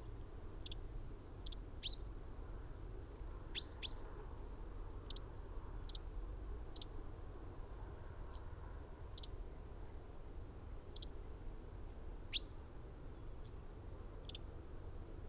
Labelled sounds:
Common Chaffinch (Fringilla coelebs)
- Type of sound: call